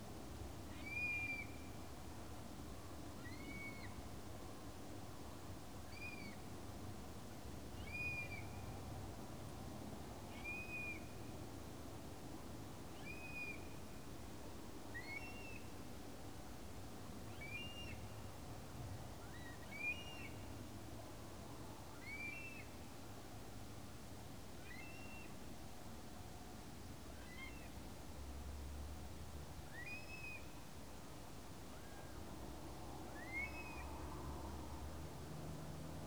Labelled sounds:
Eurasian Stone-curlew (Burhinus oedicnemus)